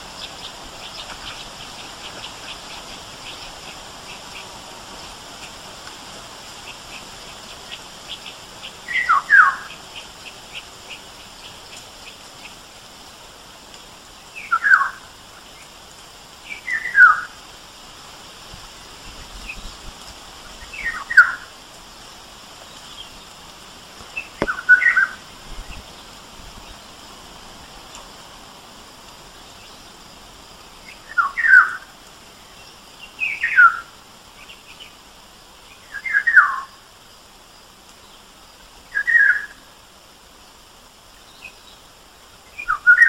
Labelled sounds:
Eurasian Golden Oriole (Oriolus oriolus)
- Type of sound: song